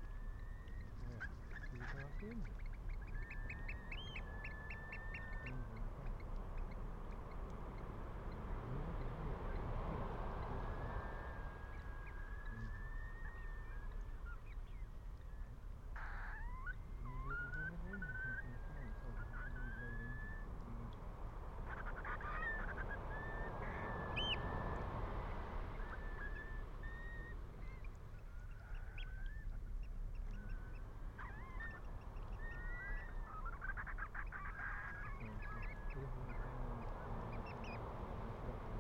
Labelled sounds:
Eurasian Whimbrel (Numenius phaeopus)
- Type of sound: call